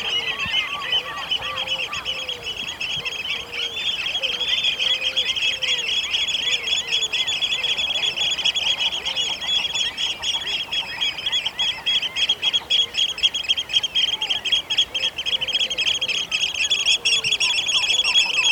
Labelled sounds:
Eurasian Oystercatcher (Haematopus ostralegus)
- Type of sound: display song